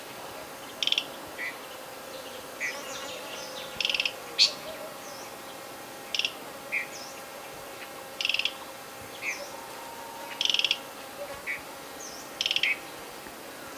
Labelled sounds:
Slaty-backed Flycatcher (Ficedula erithacus)
- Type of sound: call
- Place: Pagoda Trails, Doi Angkhang, Chiang Mai Province, Thailand
- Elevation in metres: 1700
- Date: 2014-03-02 16:45